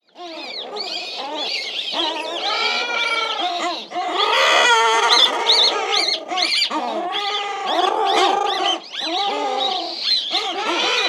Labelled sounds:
Common Murre (Uria aalge)
- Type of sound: begging call, call
- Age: adult, nestling
- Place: Bonden, Umeå kommun, Sweden
- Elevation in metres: -20
- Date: 2020-07-15 07:30